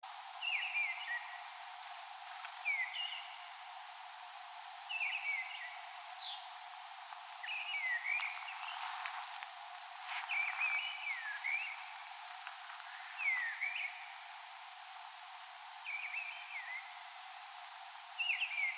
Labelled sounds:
Mistle Thrush (Turdus viscivorus)
- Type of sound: song
- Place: Urzhumka, Zvenigovsky District, Mari El Republic, Russian Federation
- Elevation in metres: 60
- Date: 2014-03-30 08:30